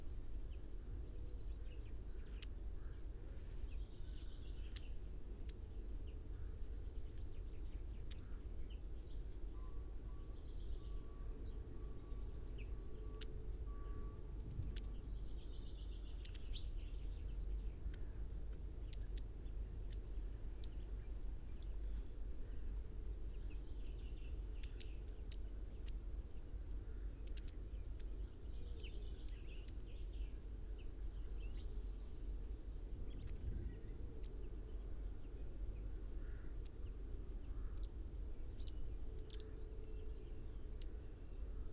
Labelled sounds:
Long-tailed Tit (Aegithalos caudatus)
- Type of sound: call
- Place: Ryedale District (near West Lutton), North Yorkshire, England, United Kingdom
- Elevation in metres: 100
- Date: 2016-03-07 07:20